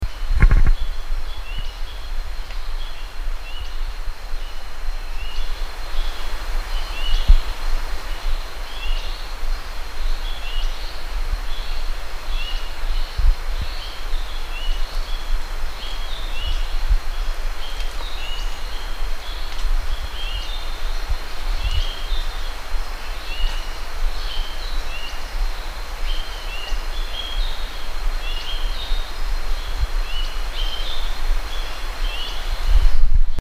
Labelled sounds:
Olive Bulbul (Iole viridescens)
- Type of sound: call
- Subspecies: viridescens
- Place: Taksinmaharat national park, Tambon Mae Tho, Amphoe Mueang Tak, Chang Wat Tak, Thailand
- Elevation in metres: 550
- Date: 2011-12-01 17:00